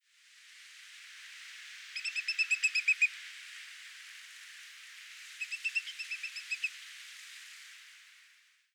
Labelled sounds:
Hudsonian Whimbrel (Numenius hudsonicus)
- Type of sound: begging call, call, flight call
- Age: adult
- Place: Isla Chungungo, Chile
- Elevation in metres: 30
- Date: 2020-01-05 15:37
- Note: Raw File: ZOOM0012Tr1.WAV Pinto's File: ZOOM0012Tr1 - Zapapito (En vuelo).wav (.mp3)